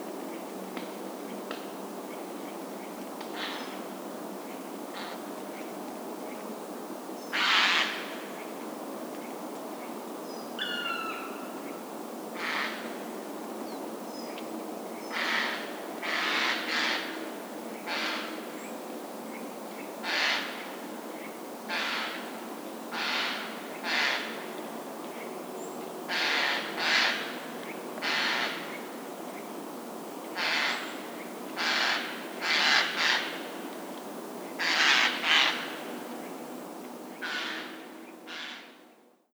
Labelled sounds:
Eurasian Jay (Garrulus glandarius)
- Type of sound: alarm call